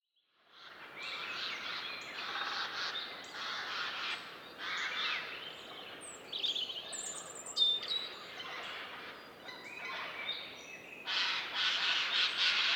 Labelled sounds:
Eurasian Jay (Garrulus glandarius)
- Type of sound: call
- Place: Sierra de Cazorla Comarca (near Cazorla), Jaén, Andalucía, Spain
- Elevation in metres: 1400
- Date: 2018-04-18 09:30